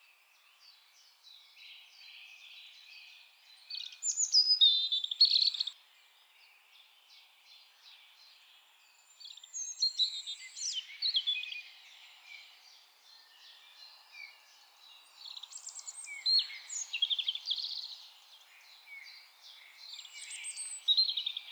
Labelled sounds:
European Robin (Erithacus rubecula)
- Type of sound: song